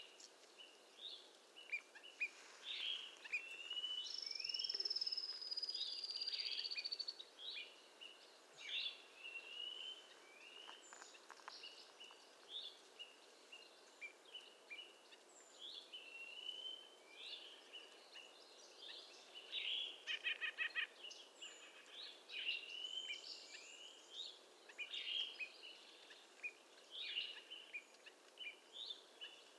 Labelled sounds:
White-striped Woodcreeper (Lepidocolaptes leucogaster)
- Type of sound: song